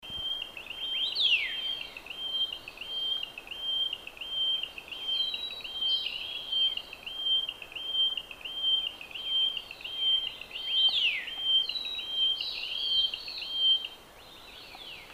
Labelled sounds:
Taiwan Bush Warbler (Locustella alishanensis)
- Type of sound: song
- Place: Dasyeushan Forest Reserve, Taiwan
- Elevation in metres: 1900
- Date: 2009-04-24 07:00